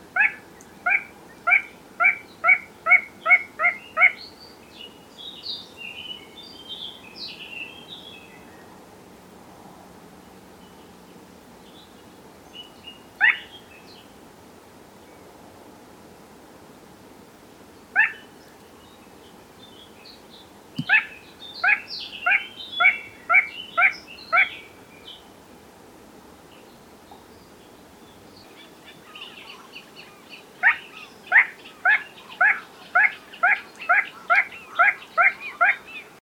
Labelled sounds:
Little Crake (Zapornia parva)
- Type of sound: song